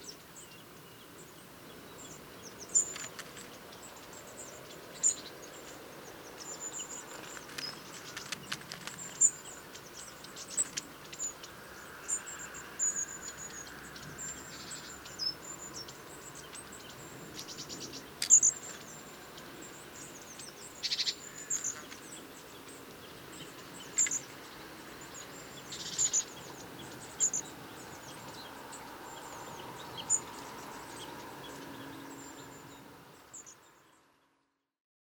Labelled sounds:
Long-tailed Tit (Aegithalos caudatus)
- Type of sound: call